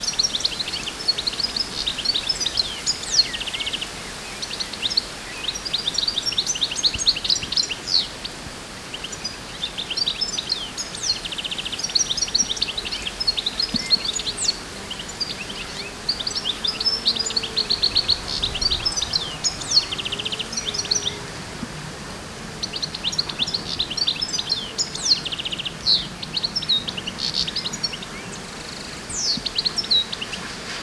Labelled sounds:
European Goldfinch (Carduelis carduelis)
- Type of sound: song
- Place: Luz de Tavira (near Santa Luzia), Tavira, Faro, Portugal
- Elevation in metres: 10
- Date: 2019-03-07 17:18